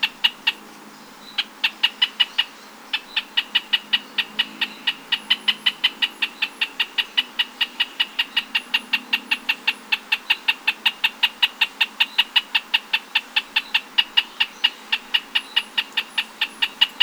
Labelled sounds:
Pinto's Spinetail (Synallaxis infuscata)
- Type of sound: alarme